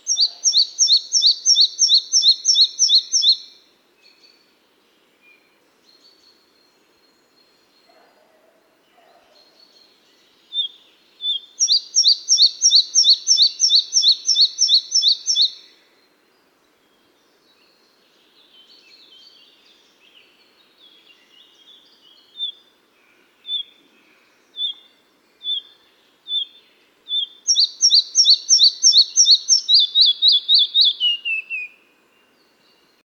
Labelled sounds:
Red-breasted Flycatcher (Ficedula parva)